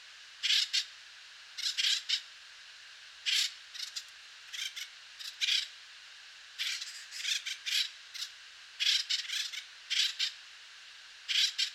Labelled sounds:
Acorn Woodpecker (Melanerpes formicivorus)
- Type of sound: song